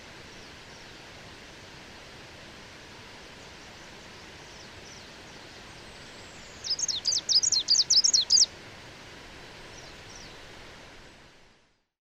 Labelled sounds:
Greenish Warbler (Phylloscopus trochiloides)
- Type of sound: song and call